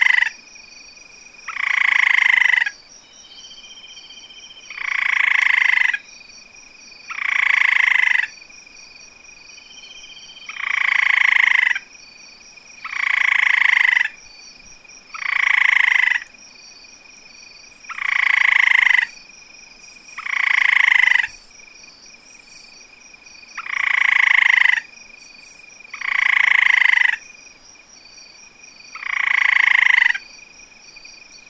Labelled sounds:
Stiles's Tapaculo (Scytalopus stilesi)
- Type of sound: song